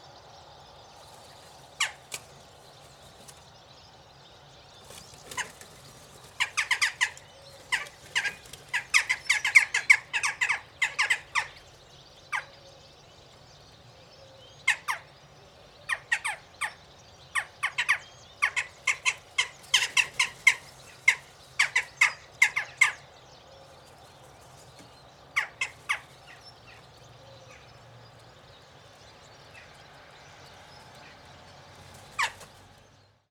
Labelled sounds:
Western Jackdaw (Coloeus monedula)
- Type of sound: call